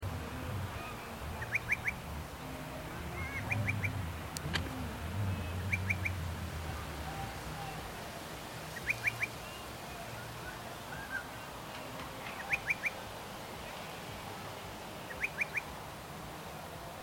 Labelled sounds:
Striated Pardalote (Pardalotus striatus)
- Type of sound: call
- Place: East Point, Darwin Municipality, Northern Territory, Australia
- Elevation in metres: 20
- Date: 2022-06-12 08:45
- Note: A single bird calling from trees between the road and the beach